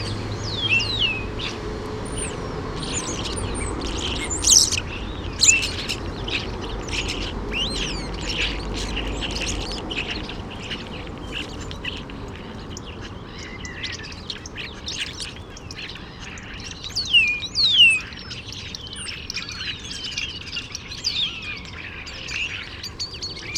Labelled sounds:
Common Starling (Sturnus vulgaris)
- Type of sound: song